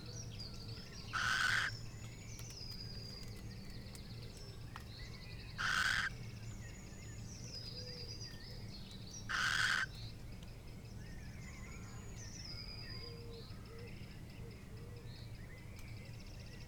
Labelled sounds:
Little Owl (Athene noctua)
- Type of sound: call